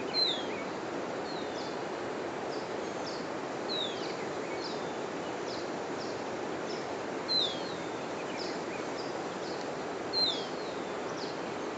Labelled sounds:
Golden-faced Tyrannulet (Zimmerius chrysops)
- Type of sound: call